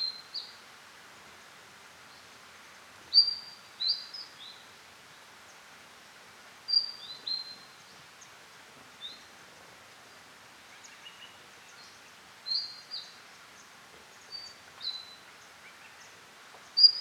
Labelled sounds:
Rufous-gorgeted Flycatcher (Ficedula strophiata)
- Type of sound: song